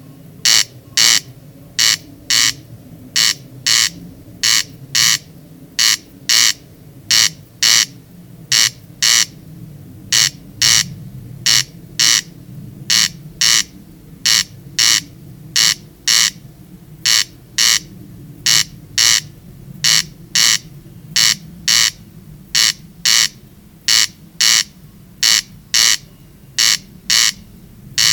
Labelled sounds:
Corn Crake (Crex crex)
- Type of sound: song